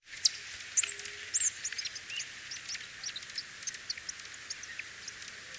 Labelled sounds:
Rusty-bellied Brushfinch (Atlapetes nationi)
- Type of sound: call
- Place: Santa Eulalia Valley, Lima, Peru
- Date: 2008-08-10 08:10
- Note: ID certainty 100%. (Archiv. tape 539 side A track 150 seq. A)